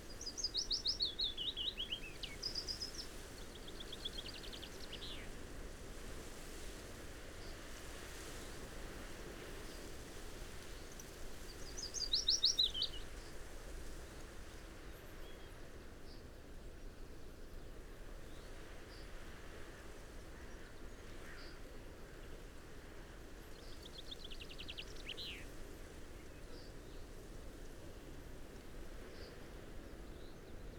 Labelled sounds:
Willow Warbler (Phylloscopus trochilus)
- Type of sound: song